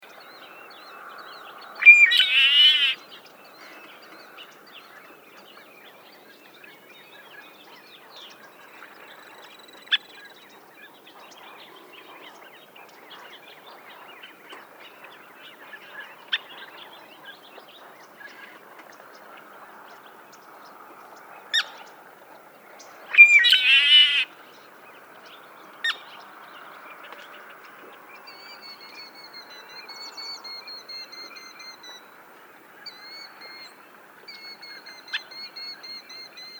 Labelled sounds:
Red-winged Blackbird (Agelaius phoeniceus)
- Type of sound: call, song
- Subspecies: californicus
- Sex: male
- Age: adult
- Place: Grizzly Island WA, Solano County, California, United States
- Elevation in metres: 0
- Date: 2023-02-03 12:48